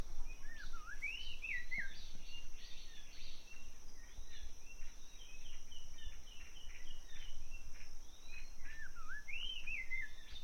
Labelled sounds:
African Hill Babbler (Sylvia abyssinica)
- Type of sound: song
- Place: Lago, Niassa, Mozambique
- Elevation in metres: 1800
- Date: 2016-11-24 10:00